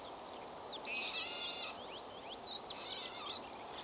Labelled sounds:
Water Rail (Rallus aquaticus)
- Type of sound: call
- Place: Sariñena laguna, Huesca, Aragón, Spain
- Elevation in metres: 280
- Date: 2023-02-18 09:30